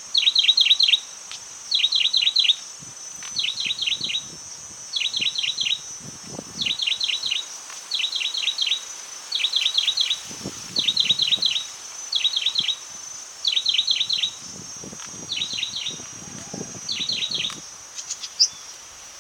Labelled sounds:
Yellow-bellied Prinia (Prinia flaviventris)
- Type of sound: song